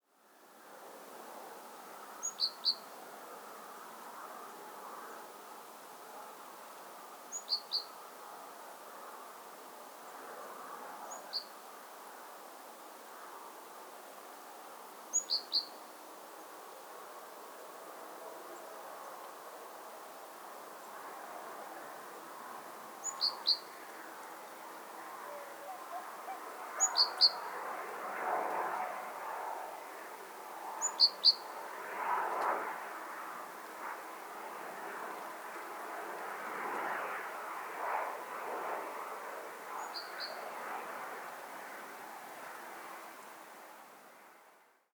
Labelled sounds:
Great Tit (Parus major)
- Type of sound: call, mimicry/imitation
- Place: Rheindelta - Rheinholz, Gaißau, Vorarlberg, Austria
- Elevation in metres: 420
- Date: 2022-01-17 15:50
- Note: reminds me of Reed Bunting (Emberiza schoeniclus)